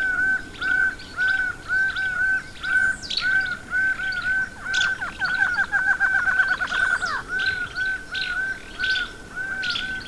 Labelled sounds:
Laughing Falcon (Herpetotheres cachinnans)